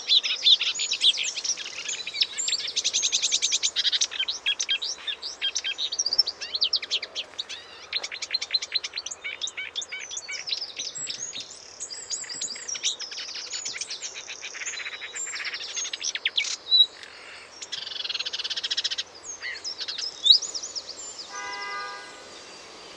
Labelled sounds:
Marsh Warbler (Acrocephalus palustris)
- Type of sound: mimicry/imitation, song
- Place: Gif-sur-Yvette, Essonne, Île-de-France, France
- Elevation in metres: 60
- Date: 2020-05-21 09:00